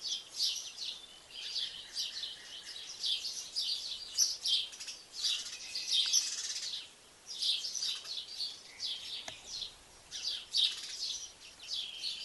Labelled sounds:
House Sparrow (Passer domesticus)